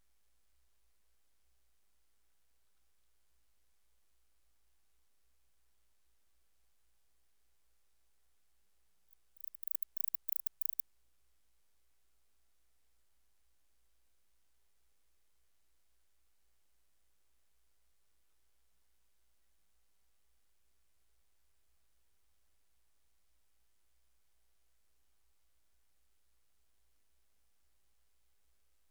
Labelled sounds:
Balkan Saw Bush-cricket (Barbitistes yersini)
- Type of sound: calling song